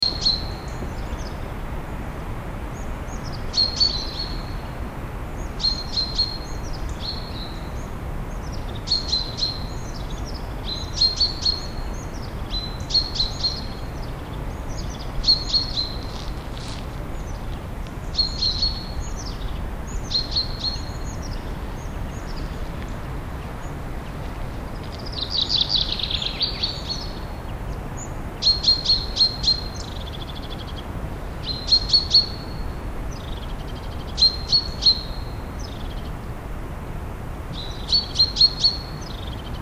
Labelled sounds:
Common Chaffinch (Fringilla coelebs)
- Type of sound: call, song
- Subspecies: coelebs
- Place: La Teste-de-Buch, Gironde, Aquitaine, France
- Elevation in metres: 40
- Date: 2014-02-18 11:00
- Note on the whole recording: Pine forest at top of sand dune above the ocean. Noise of the waves in background. Probably two males (only one seen flying from branch to branch) were calling and singing high in trees